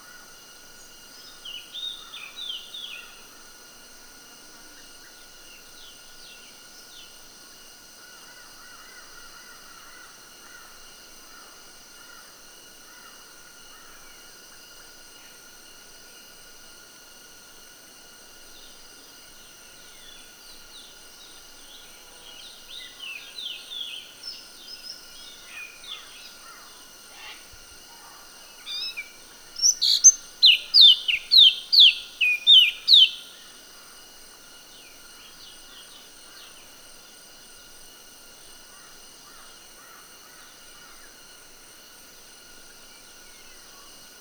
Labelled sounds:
Yellow-throated White-eye (Zosterops metcalfii)
- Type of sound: song